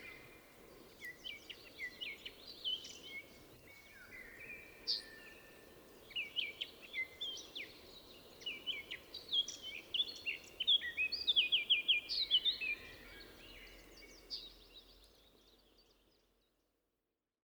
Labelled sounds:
Eurasian Blackcap (Sylvia atricapilla)
- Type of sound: song